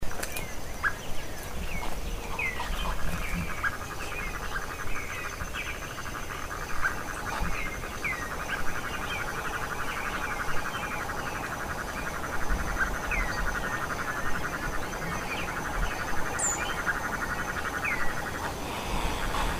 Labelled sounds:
Greater Ani (Crotophaga major)
- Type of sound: call
- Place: Estacion Biologica Corrientes, San Cayetano (San Cosme), Corrientes, Argentina
- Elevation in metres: 50
- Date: 2011-12-14